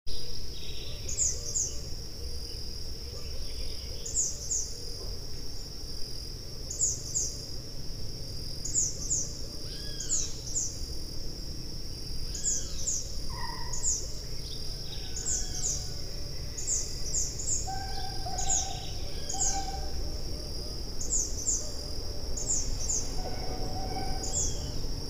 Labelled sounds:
Chestnut-vented Conebill (Conirostrum speciosum)
- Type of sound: call
- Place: Margem do Rio Sesmarias, Bairro Ipiranga, Resende, Rio de Janeiro, Brazil
- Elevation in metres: 400
- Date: 2019-04-01 06:08